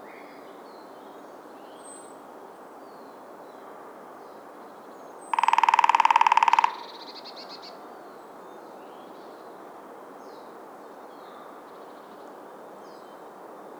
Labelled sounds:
Lesser Spotted Woodpecker (Dryobates minor)
- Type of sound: drumming